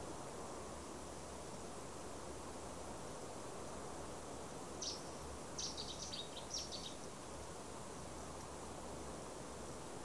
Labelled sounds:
Cetti's Warbler (Cettia cetti)
- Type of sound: song